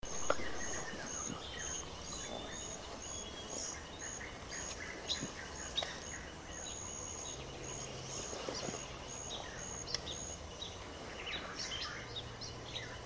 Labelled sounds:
Willcocks's Honeyguide (Indicator willcocksi)
- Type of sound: call
- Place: Atewa Forest, Ghana
- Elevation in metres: 800
- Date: 2017-04-17 07:30
- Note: A bit distant, it is the sharp "pip... pip" call